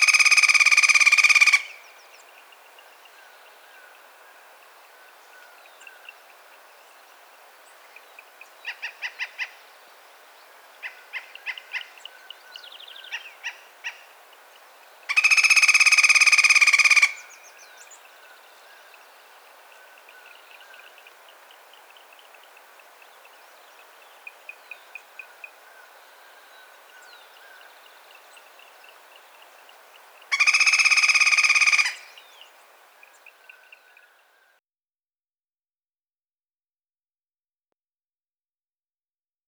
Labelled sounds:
Andean Flicker (Colaptes rupicola)
- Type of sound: call